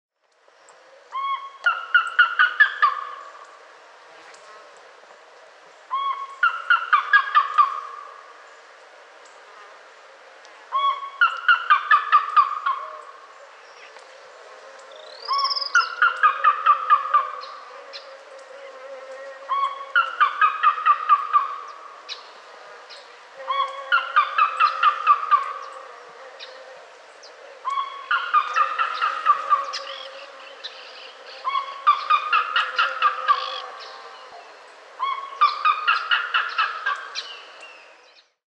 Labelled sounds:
Black-legged Seriema (Chunga burmeisteri)
- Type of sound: song
- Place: 20 km west of Taco Pozo, Salta, Argentina
- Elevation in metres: 20
- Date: 2013-10-23 17:00